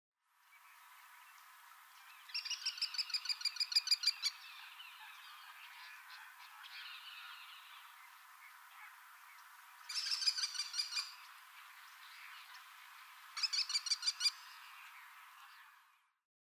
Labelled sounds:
American Kestrel (Falco sparverius)
- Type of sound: flight call
- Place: Otay Lakes, San Diego Co., California, United States
- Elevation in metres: 140
- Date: 2013-02-01 09:13